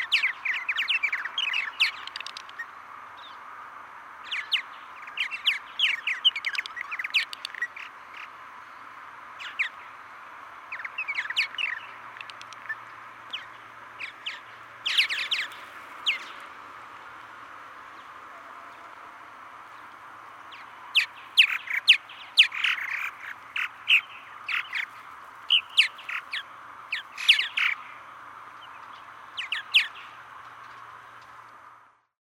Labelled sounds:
Purple Martin (Progne subis)